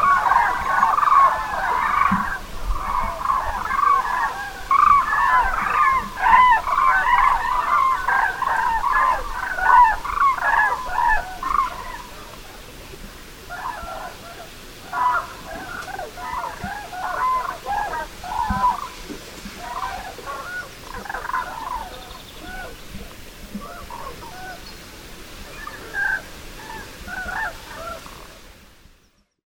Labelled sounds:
Common Crane (Grus grus)
- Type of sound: flight call